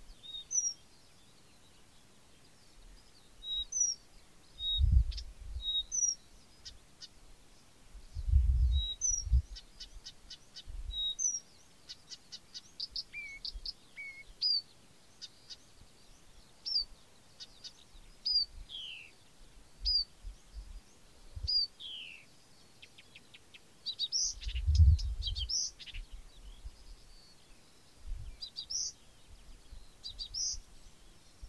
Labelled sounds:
Blyth's Reed Warbler (Acrocephalus dumetorum)
- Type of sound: song